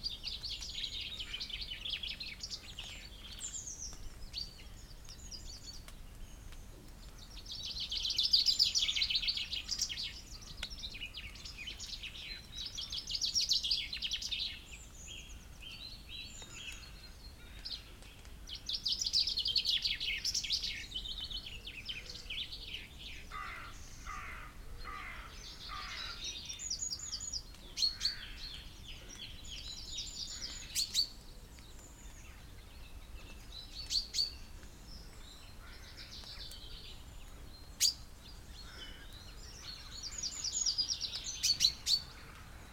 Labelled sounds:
Common Chaffinch (Fringilla coelebs)